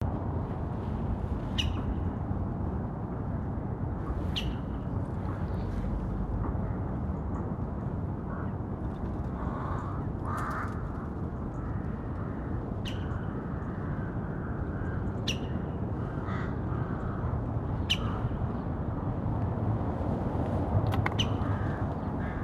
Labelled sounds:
Syrian Woodpecker (Dendrocopos syriacus)
- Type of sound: call
- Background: Rook (Corvus frugilegus)
- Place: Mukachivs'ka city council (near Mukacheve), Mukachivs'kyi district, Zakarpats'ka oblast, Ukraine
- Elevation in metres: 120
- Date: 2023-10-16 18:30